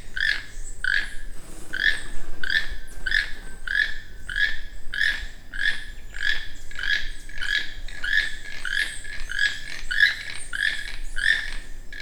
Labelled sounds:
Keel-billed Toucan (Ramphastos sulfuratus)
- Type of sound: song